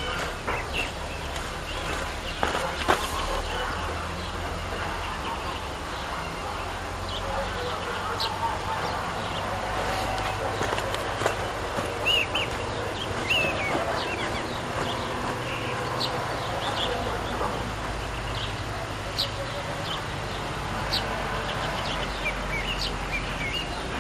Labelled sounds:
Song Thrush (Turdus philomelos)
- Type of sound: song